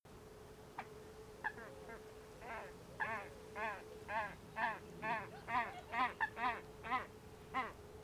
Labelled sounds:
Great Crested Grebe (Podiceps cristatus)
- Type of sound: call
- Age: adult
- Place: Gmina Rydzyna (near Dąbcze), leszczyński, Wielkopolskie, Poland
- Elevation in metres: 90
- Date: 2021-06-23 10:55
- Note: Small water reservoir (ca. 40 ha). Recorder Zoom H1n